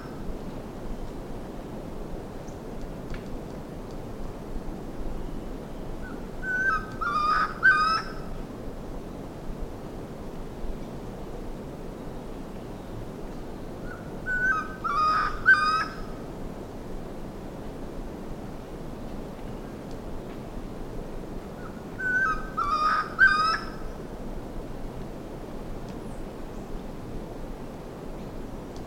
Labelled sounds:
Chestnut-crowned Antpitta (Grallaria ruficapilla)
- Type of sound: song